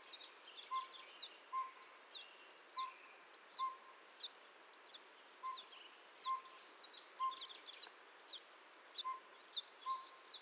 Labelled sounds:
Northern Pygmy Owl (Glaucidium californicum)
- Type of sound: song